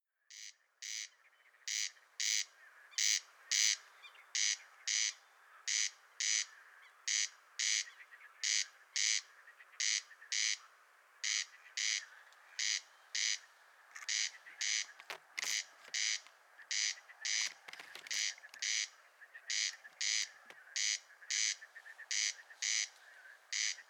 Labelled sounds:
Corn Crake (Crex crex)
- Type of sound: song
- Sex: male
- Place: Reeuwijk, Reeuwijk, South Holland, Netherlands
- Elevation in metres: 0
- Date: 2020-05-18 23:53